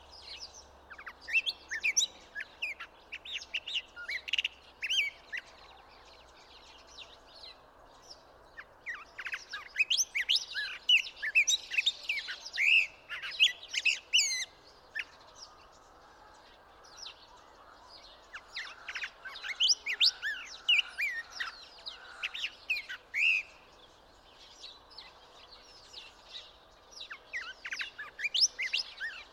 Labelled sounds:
Curve-billed Thrasher (Toxostoma curvirostre)
- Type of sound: song